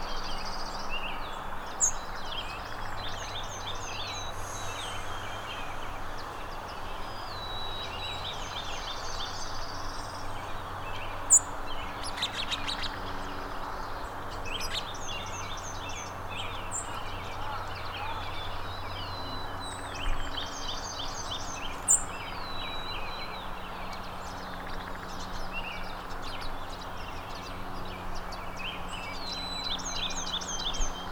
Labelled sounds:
Golden-crowned Sparrow (Zonotrichia atricapilla)